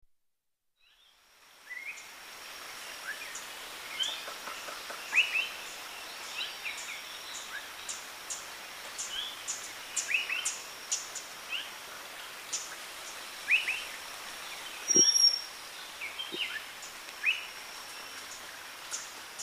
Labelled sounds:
Yellow-browed Bulbul (Acritillas indica)
- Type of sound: song
- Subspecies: indica
- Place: Pothumedu, Munnar, Kerala, India
- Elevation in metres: 1500
- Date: 2006-02-11 12:30